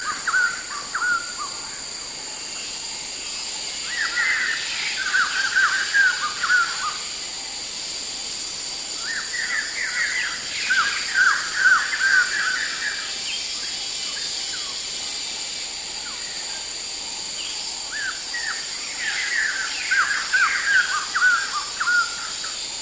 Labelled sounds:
White-crested Laughingthrush (Garrulax leucolophus)
- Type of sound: call
- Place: Cuc Phuong NP, Vietnam
- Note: Previously published on AVoCet as AV5150. Certainty: 100%. ID determined by: not specifically indicated; recordist normally sees birds recorded and indicates if any question; distinctive. GPS: xeno-canto. Recorded May 26-31, 1994